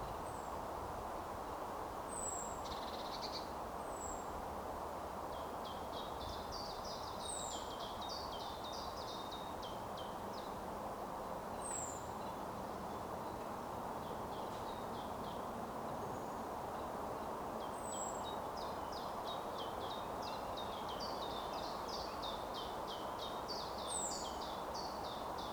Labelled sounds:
Common Blackbird (Turdus merula)
- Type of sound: alarm to A. nisus